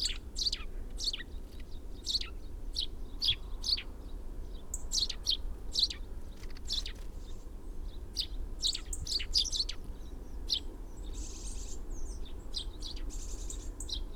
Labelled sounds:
Eurasian Tree Sparrow (Passer montanus)
- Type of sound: call